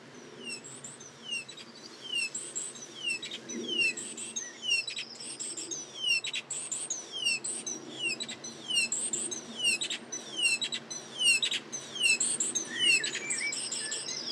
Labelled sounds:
Great Tit (Parus major)
- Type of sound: Extravaganza, subsong
- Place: Saint-Euphrône, Côte-d'Or, Bourgogne-Franche-Comté, France
- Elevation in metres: 300
- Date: 2019-03-26 06:09